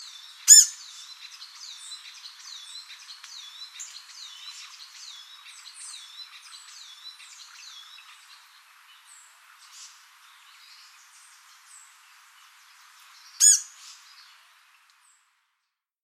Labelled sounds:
Black-throated Grosbeak (Saltator fuliginosus)
- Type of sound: call
- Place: Hotel Donati, Itatiaia NP, Rio de Janeiro state, Brazil
- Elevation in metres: 1500
- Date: 2016-08-29 08:00